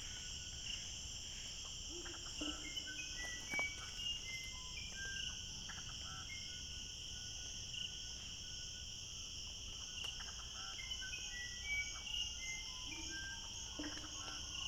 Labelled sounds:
Musician Wren (Cyphorhinus arada)
- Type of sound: song